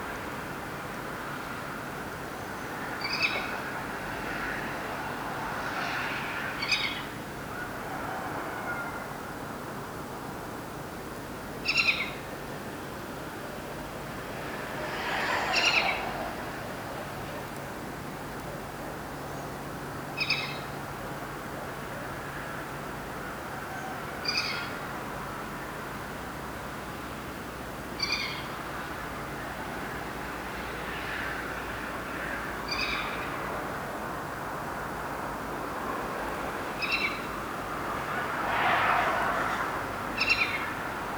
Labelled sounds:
Little Owl (Athene noctua)
- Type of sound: call